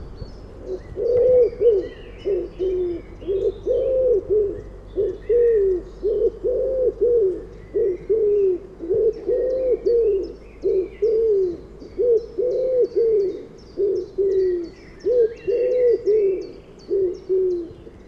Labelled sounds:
Common Wood Pigeon (Columba palumbus)
- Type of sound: song
- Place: Raizeux, Yvelines, Île-de-France, France
- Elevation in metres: 130
- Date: 2020-06-02 16:00